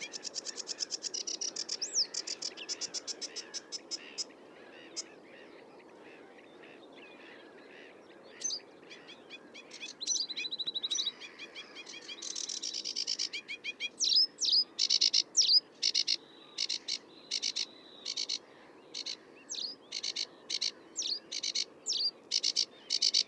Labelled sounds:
Sedge Warbler (Acrocephalus schoenobaenus)
- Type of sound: song